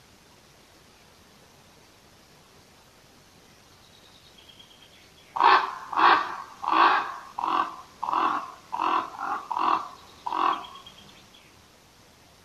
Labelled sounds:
Northern Raven (Corvus corax)
- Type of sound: call